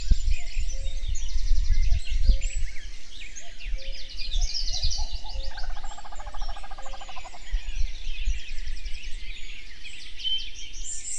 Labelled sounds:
Common Cuckoo (Cuculus canorus)
- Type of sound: call, song
- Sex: male, uncertain
- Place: Bishops Wood, near Chipnall, Shropshire/Staffordshire, England, United Kingdom
- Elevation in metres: 140
- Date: 2022-06-09 04:00
- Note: Unusual song/call variant from a perched cuckoo (sex unknown) and male song variant. Two males in vicinity